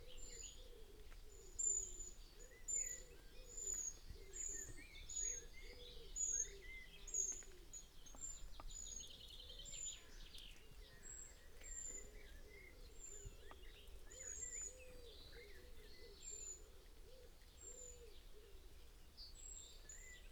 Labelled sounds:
Eurasian Treecreeper (Certhia familiaris)
- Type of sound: call
- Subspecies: britannica
- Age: juvenile
- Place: Ryedale District (near West Lutton), North Yorkshire, England, United Kingdom
- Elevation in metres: 100
- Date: 2021-07-04 07:36